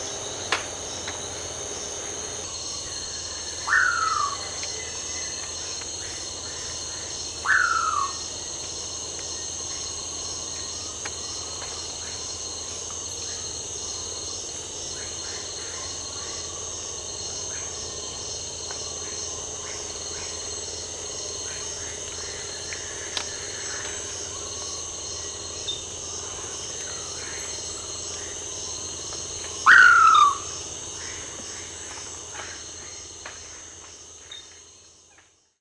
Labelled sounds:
Ocellated Poorwill (Nyctiphrynus ocellatus)
- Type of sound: song